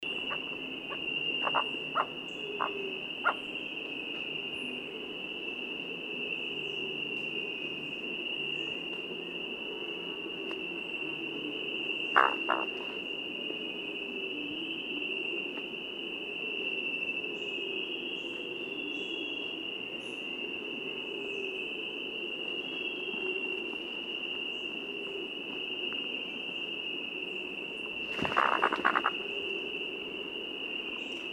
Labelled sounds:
White-throated Toucanet (Aulacorhynchus albivitta)
- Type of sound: call
- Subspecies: lautus
- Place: El Dorado lodge, Cumbre trail, Santa Marta, Magdalena, Colombia
- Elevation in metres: 2150
- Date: 2019-06-02 09:21
- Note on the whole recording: Two birds some meters apart, making soft calls while looking around and making some feeding actions